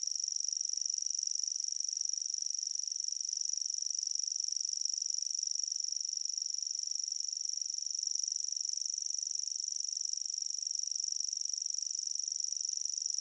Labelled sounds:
Common Grasshopper Warbler (Locustella naevia)
- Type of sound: song
- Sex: male
- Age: adult
- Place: Ireland, Cork, County Cork
- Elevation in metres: 60
- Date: 2020-08-02 22:00